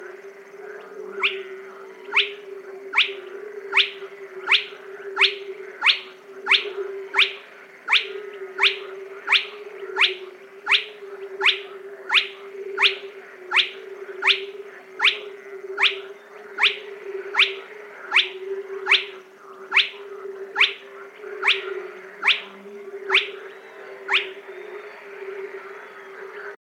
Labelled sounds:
Spotted Crake (Porzana porzana)
- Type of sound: song
- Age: adult
- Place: Lubelskie voivodeship, Poland
- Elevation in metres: 240
- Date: 2021-05-28 21:10